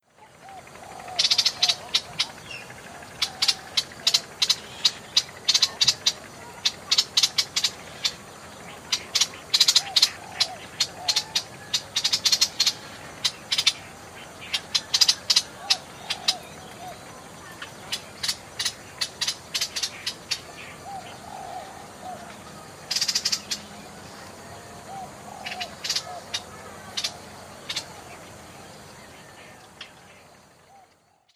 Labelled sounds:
Thick-billed Warbler (Arundinax aedon)
- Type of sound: call
- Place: Satthwadaw, Yangon Region, Myanmar
- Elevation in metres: 30
- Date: 2019-01-26 09:30